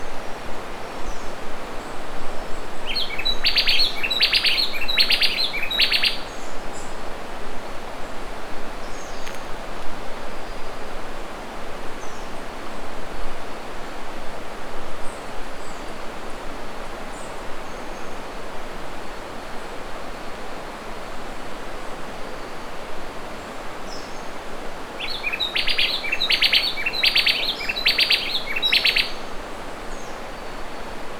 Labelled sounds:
Bay Wren (Cantorchilus nigricapillus)
- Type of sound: song
- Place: Río Mulaba, Santa Fe, Provincia de Veraguas, Panama
- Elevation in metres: 340
- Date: 2019-02-21 06:40